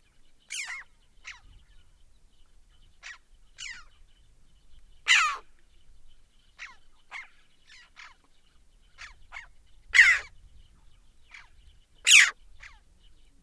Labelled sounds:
Red-billed Chough (Pyrrhocorax pyrrhocorax)
- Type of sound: call